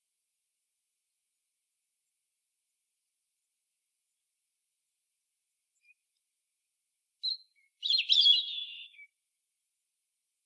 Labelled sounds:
European Robin (Erithacus rubecula)
- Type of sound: song